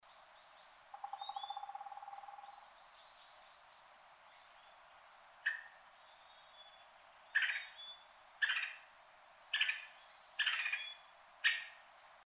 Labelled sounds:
White-backed Woodpecker (Dendrocopos leucotos)
- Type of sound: call, drumming
- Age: adult
- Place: Wuling Shan Nature Reserve, Hebei Province, China
- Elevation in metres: 1800
- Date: 2019-09-18 07:00